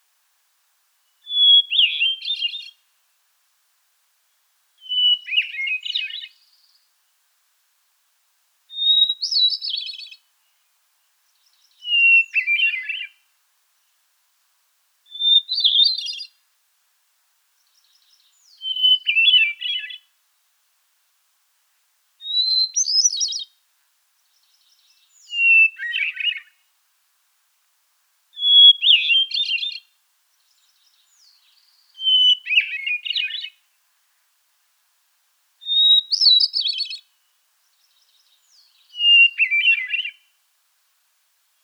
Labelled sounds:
Hermit Thrush (Catharus guttatus)
- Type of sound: song